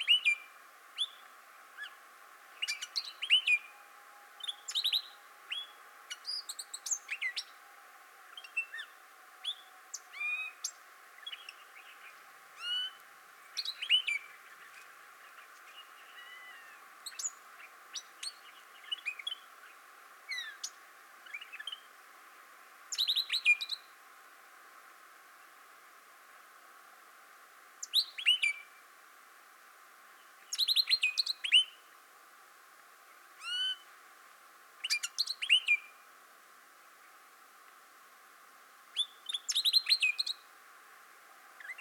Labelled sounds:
Arabian Golden-winged Grosbeak (Rhynchostruthus percivali)
- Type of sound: song